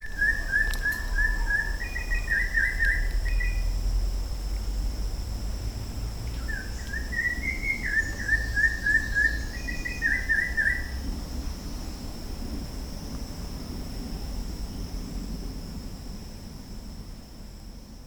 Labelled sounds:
Snowy-crowned Robin-Chat (Cossypha niveicapilla)
- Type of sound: song
- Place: Botanical Gardens Entebbe, Wakisso District, Uganda
- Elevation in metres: 1100
- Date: 2013-06-12 18:15
- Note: Singing at dusk; initial part of 1st song phrase was cut off